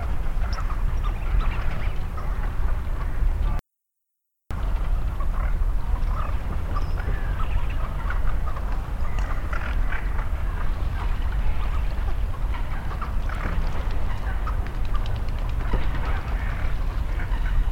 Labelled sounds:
Tufted Duck (Aythya fuligula)
- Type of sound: call